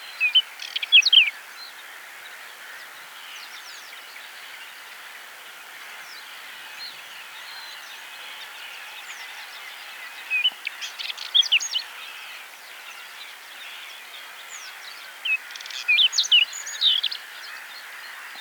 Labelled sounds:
Whinchat (Saxicola rubetra)
- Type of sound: song
- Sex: male
- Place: Kstovsky District, Nizhegorodskaya oblast', Russian Federation
- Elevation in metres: 70
- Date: 2020-06-07 15:37